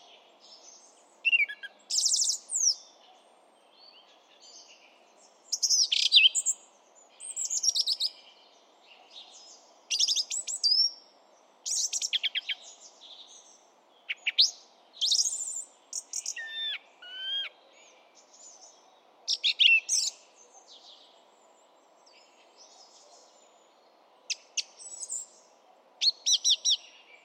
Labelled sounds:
Song Thrush (Turdus philomelos)
- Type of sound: song